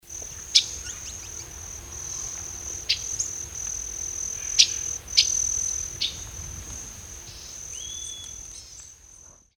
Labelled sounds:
Grey-and-gold Warbler (Myiothlypis fraseri)
- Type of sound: call
- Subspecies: fraseri
- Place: El Oro: Carcabon, Arenillas Ecological Reserve, Ecuador
- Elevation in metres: 20
- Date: 2002-08-03